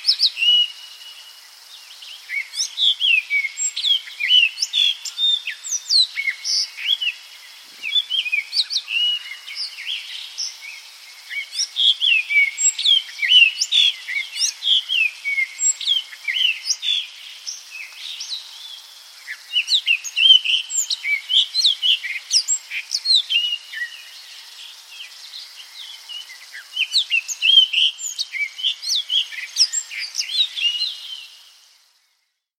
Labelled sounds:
Cape Rock Thrush (Monticola rupestris)
- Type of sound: song